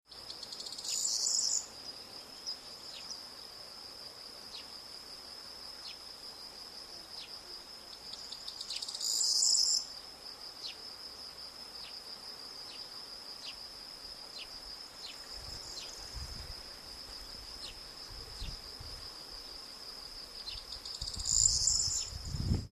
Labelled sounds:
Corn Bunting (Emberiza calandra)
- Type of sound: song
- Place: Tourém, Montalegre, Vila Real, Portugal
- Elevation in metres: 900
- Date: 2019-06-15 16:40